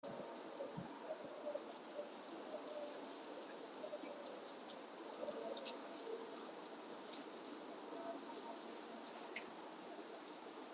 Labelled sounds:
Common Blackbird (Turdus merula)
- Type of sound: call
- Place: Augsburg, Vogelmauer 13, Germany
- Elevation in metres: 480
- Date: 2018-01-01 09:30
- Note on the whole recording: "..& high pitched calls" -- at my balcony -....birds in gardens of neighbors ... city habitat - sound was trapped for 2 1/2 hours -- [NO!! BIRD SEEN!] -{new years day!} ...Common Blackbird probably female(?)